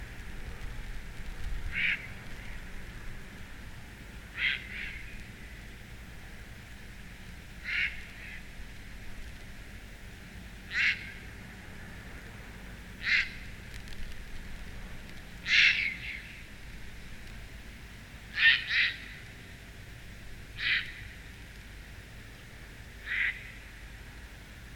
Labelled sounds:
Purple Heron (Ardea purpurea)
- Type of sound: nocturnal flight call
- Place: Arrondissement d'Orléans (near Chécy), Loiret, Centre-Val de Loire, France
- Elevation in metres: 110
- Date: 2022-09-20 23:30